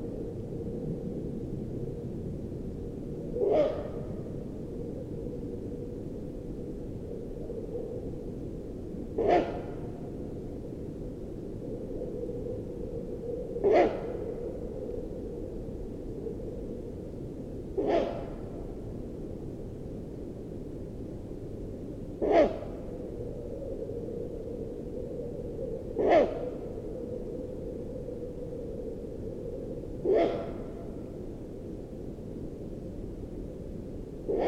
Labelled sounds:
Ural Owl (Strix uralensis)